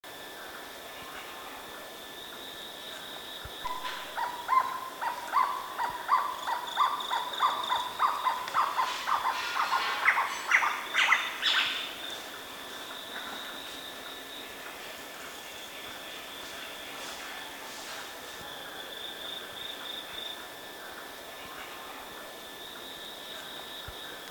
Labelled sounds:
Asian Barred Owlet (Glaucidium cuculoides)
- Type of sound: song
- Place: Nameri Eco Camp, Assam, India
- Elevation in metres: 90
- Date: 2017-02-26 05:15
- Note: At least two birds present